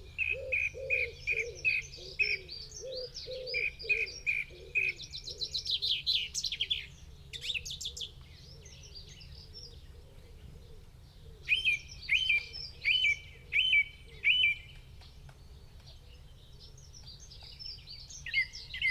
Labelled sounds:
Song Thrush (Turdus philomelos)
- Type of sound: song